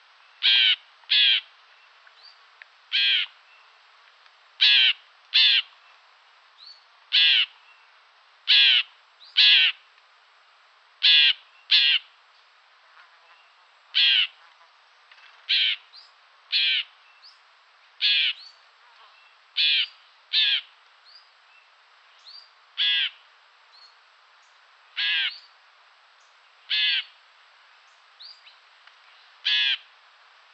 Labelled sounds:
Rose-throated Tanager (Piranga roseogularis)
- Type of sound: call
- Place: Sendero de Xocen, Mexico
- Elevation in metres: 30
- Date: 2016-08-19 16:30